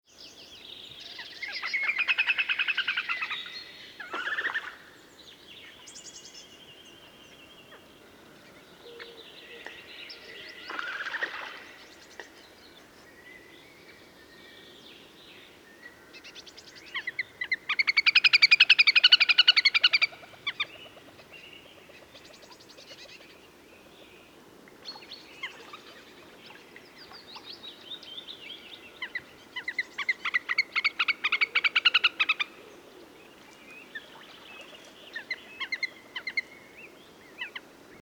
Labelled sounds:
Little Grebe (Tachybaptus ruficollis)
- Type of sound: song
- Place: Flodahusdammen, Ravlunda, Skåne, Sweden
- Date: 2009-05-17